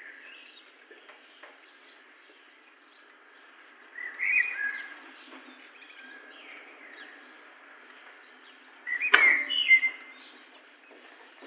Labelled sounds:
Common Blackbird (Turdus merula)
- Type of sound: song